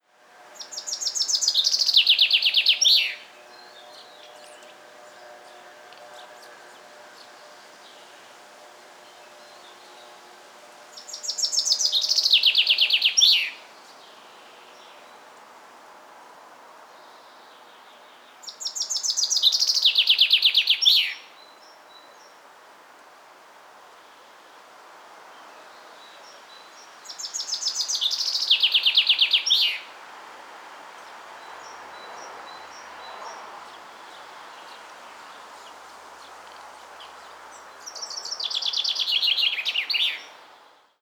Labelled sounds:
Common Chaffinch (Fringilla coelebs)
- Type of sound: song
- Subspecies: coelebs
- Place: Saint-Vallier-de-Thiey, Alpes-Maritimes, Provence-Alpes-Côte d'Azur, France
- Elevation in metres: 800
- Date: 2016-05-19 06:10